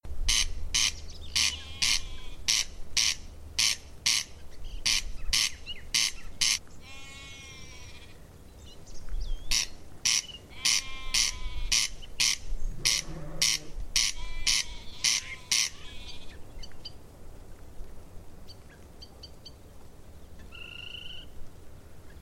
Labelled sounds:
Corn Crake (Crex crex)
- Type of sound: song
- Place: Inishbofin, County Galway, Ireland
- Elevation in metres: 20
- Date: 2015-05-15 21:00
- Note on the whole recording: This recording encapsulates a typical west-of-Ireland experience of a Corncrake. Light rain is falling, the Corncrake is among a bed of nettles that established over pasture enriched by sheep dung and urine and a Song Thrush is singing from the roof of a nearby animal shed (nice phrase at 0:20). Calls from lambs and a ram (0:12 and 0:46) are final touches in a kind of natural symphony. A Blackbird flies off in alarm at 0:36. When close to a calling Corncrake, a low-pitched ' tummy-rumbling moan' is often audible. Although hard to detect, the utterance occurs at 0:22. Another example of the curious sound can be heard on XC179943